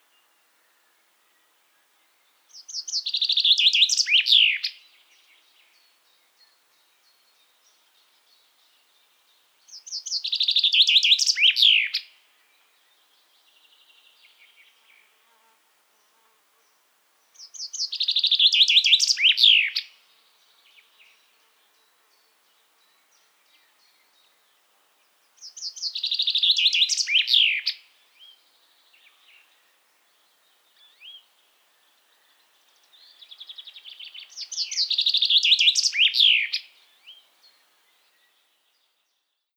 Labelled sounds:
Common Chaffinch (Fringilla coelebs)
- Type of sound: song